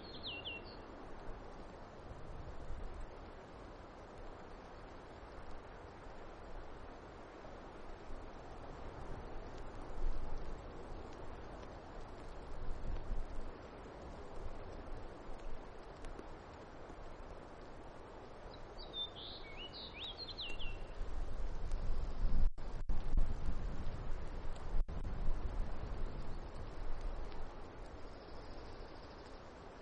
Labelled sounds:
Red Fox Sparrow (Passerella iliaca)
- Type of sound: song